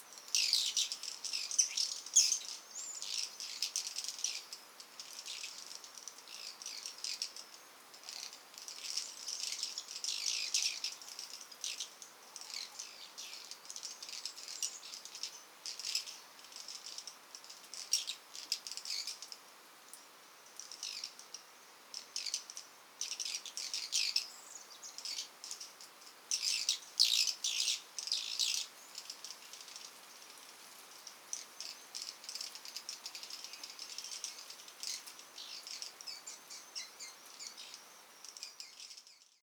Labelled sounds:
Mascarene Swiftlet (Aerodramus francicus)